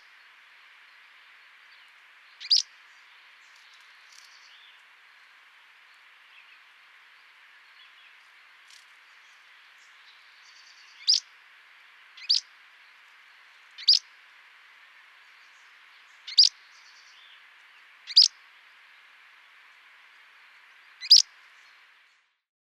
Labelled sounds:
Tufted Tit-Tyrant (Anairetes parulus)
- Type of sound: song